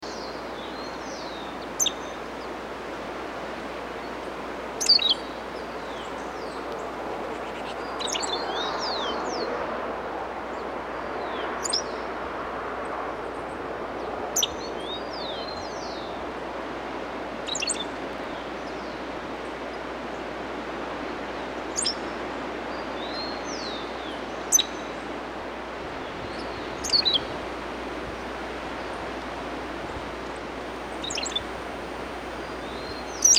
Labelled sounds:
Large-footed Finch (Pezopetes capitalis)
- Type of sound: call
- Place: Cerro de la Muerte summit, San José, Costa Rica
- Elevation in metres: 3000
- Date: 2019-07-23 13:00